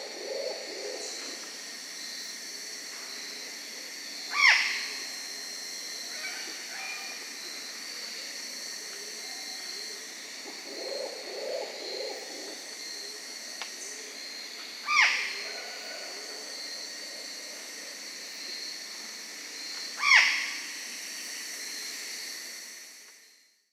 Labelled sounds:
Blue-backed Parrot (Tanygnathus sumatranus)
- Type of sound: call